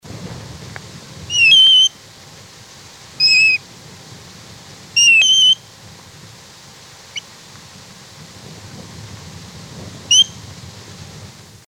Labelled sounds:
Magellanic Oystercatcher (Haematopus leucopodus)
- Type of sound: calls of 2 adults and 2 juv on ground and in flight
- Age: adult
- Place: Laguna de los Escarchados (Santa Cruz), Argentina
- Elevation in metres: 740
- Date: 1984-02-04